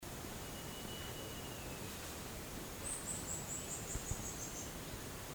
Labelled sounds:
Great Jacamar (Jacamerops aureus)
- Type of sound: song
- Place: Mapiripán, Meta, Colombia
- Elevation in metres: 220
- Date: 2012-12-15 11:30